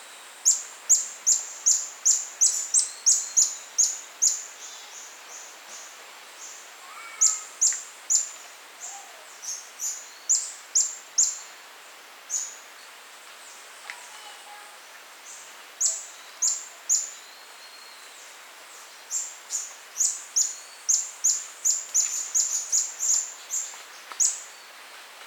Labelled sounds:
Blue-chested Hummingbird (Polyerata amabilis)
- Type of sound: call
- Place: Rio Silanche, Pedro Vicente Maldonado, Pichincha, Ecuador
- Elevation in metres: 400
- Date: 2019-11-10 00:00